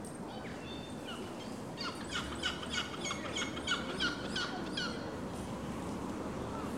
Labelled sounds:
Lesser Black-backed Gull (Larus fuscus)
- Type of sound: call
- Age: juvenile
- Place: Cork Lough, Cork City, County Cork, Ireland
- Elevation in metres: 20
- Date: 2020-06-30 12:00
- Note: 1st summer bird at busy suburban lake